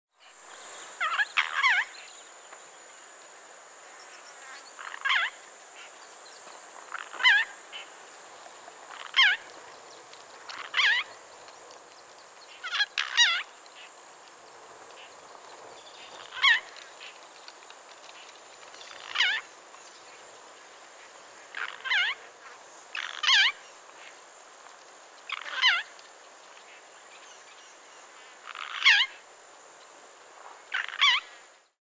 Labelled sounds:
Burchell's Starling (Lamprotornis australis)
- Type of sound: call
- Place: Mahango Game reserve, Namibia
- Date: 2016-11-18 8:00